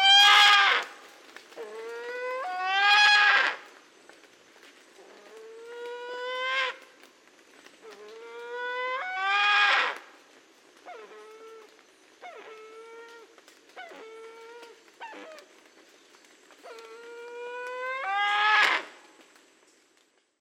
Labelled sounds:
Spix's Guan (Penelope jacquacu)
- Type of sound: call